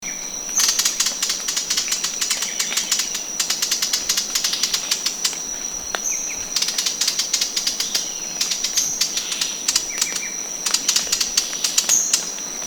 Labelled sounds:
Moustached Wren (Pheugopedius genibarbis)
- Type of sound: alarm call
- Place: Porto Seguro, Bahia, Brazil
- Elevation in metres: 80
- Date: 2012-05-16 06:00
- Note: FNJV 29817 - Casa da Floresta